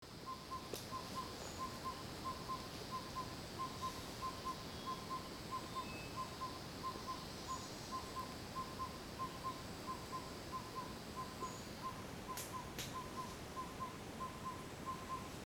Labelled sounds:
Guatemalan Pygmy Owl (Glaucidium cobanense)
- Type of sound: song
- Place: Parque Nacional Sierra de Agalta, Honduras
- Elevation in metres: 1770
- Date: 2012-05-18